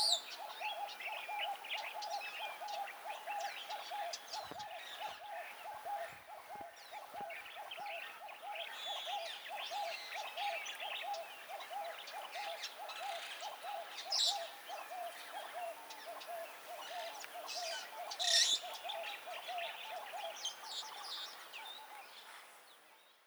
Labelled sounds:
Senegal Parrot (Poicephalus senegalus)
- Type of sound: call